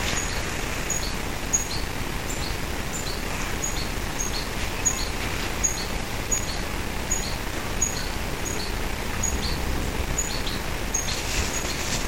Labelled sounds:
European Goldfinch (Carduelis carduelis)
- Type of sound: alarm call, call
- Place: Östersund, Östersund Municipality, Jämtlands län, Sweden
- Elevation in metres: 340
- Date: 2021-08-10 18:30
- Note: Original recording